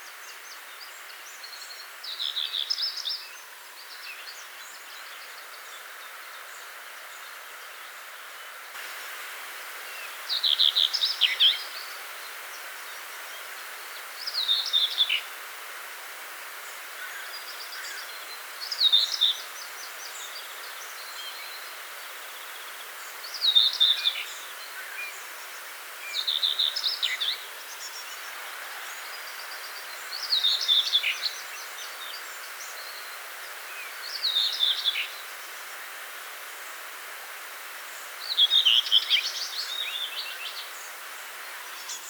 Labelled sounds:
Common Whitethroat (Curruca communis)